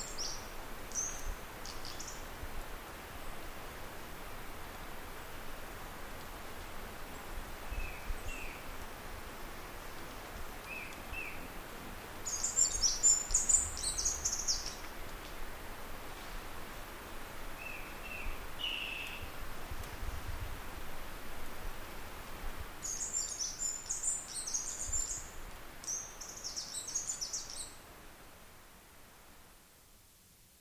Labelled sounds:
Andean Emerald (Uranomitra franciae)
- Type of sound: song